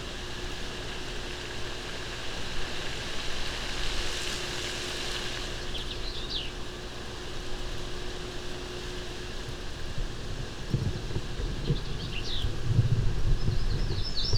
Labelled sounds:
Bell's Vireo (Vireo bellii)
- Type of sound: song